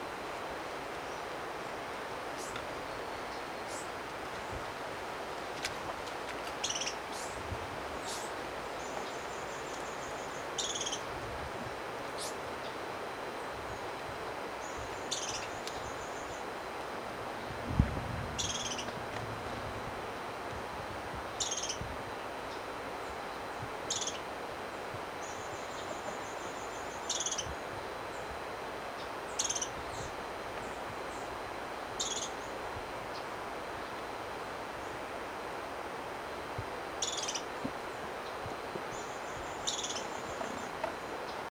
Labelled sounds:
Mottle-cheeked Tyrannulet (Phylloscartes ventralis)
- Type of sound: call